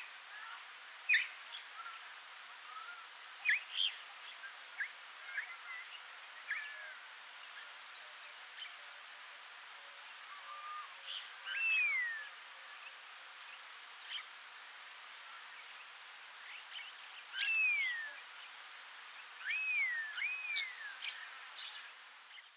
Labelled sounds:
Neumann's Starling (Onychognathus neumanni)
- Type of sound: call